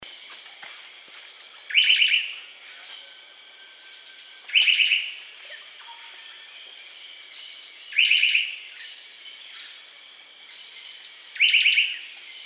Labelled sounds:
White-breasted Wood Wren (Henicorhina leucosticta)
- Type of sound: song
- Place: Valley in Cordillera Escalera, San Martin, Peru
- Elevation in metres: 750
- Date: 2013-06-17 08:00
- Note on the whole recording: Response to playback, using a second songtype, from the same individual as in XC142012 about 0-2m up in understory of mature upper tropical forest